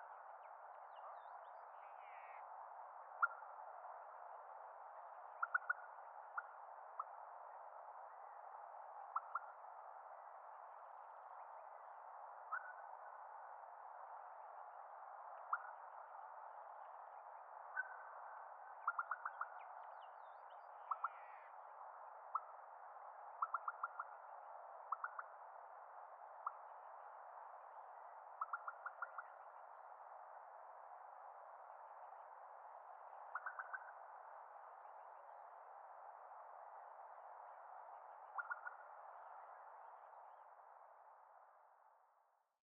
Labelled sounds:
Moustached Turca (Pteroptochos megapodius)